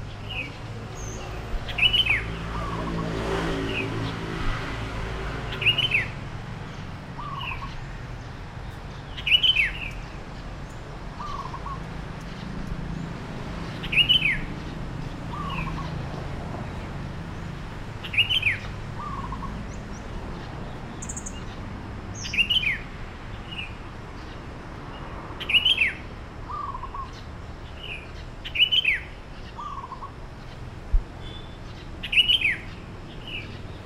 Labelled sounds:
Sooty-headed Bulbul (Pycnonotus aurigaster)
- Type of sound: song